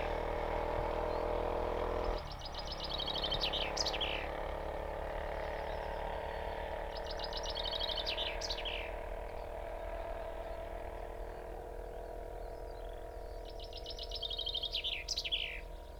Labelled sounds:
Common Chaffinch (Fringilla coelebs)